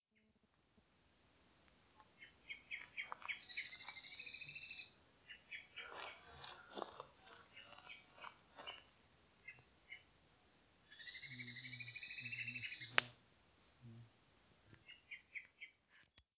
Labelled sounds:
Gold-ringed Tanager (Bangsia aureocincta)
- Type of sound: song
- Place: DMI Arrayanal (Sector la Linda) Mistrato, Risaralda, Colombia
- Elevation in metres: 2300
- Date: 2015-10-08 11:00